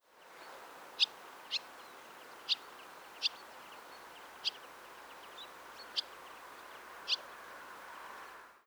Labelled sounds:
Barn Swallow (Hirundo rustica)
- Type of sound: flight call
- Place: Kabli Bird Observatory, Estonia
- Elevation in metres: 10
- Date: 2021-09-23 09:00